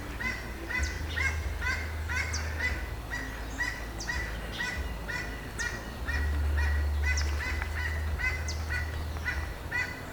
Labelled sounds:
White-throated Toucanet (Aulacorhynchus albivitta)
- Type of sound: call